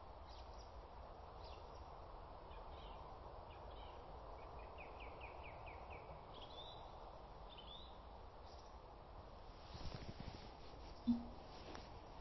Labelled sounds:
Song Thrush (Turdus philomelos)
- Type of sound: song